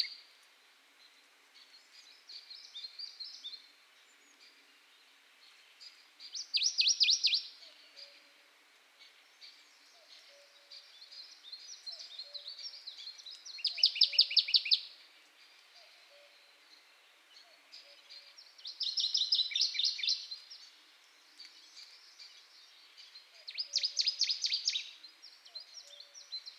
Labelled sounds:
Dusky Warbler (Phylloscopus fuscatus)
- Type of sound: song